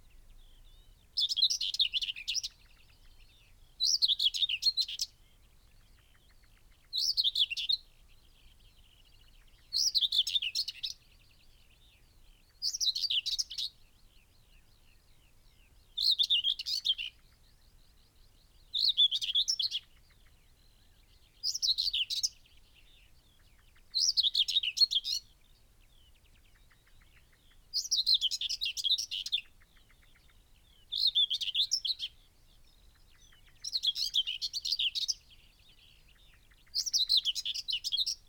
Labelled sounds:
Common Whitethroat (Curruca communis)
- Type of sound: song